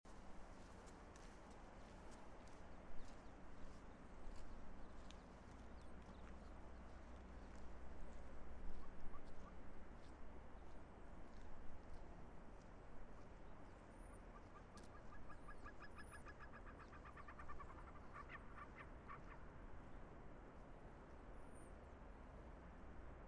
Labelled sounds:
Tibetan Snowcock (Tetraogallus tibetanus)
- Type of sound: call, song
- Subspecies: przewalskii
- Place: above Wolong at the Balong Shan Pass, China
- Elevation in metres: 4400
- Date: 2016-05-22 10:00
- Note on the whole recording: Pair of birds vocalizing on slopes above the road; some editing to remove most of the interminable traffic noise